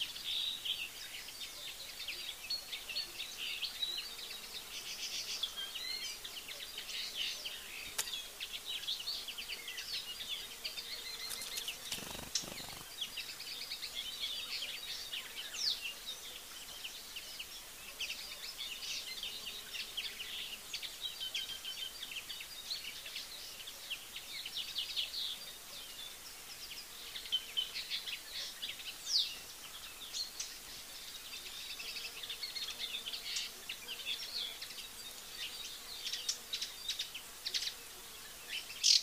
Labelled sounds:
Common Linnet (Linaria cannabina)